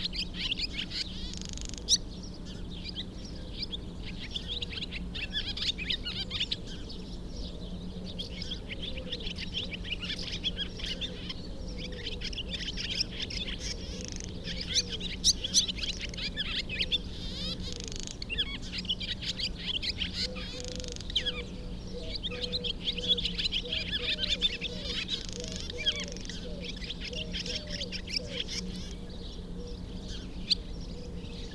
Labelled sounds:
Barn Swallow (Hirundo rustica)